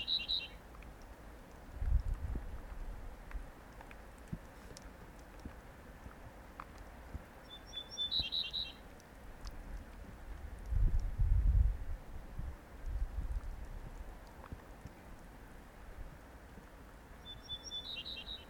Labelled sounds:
Grey-necked Bunting (Emberiza buchanani)
- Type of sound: song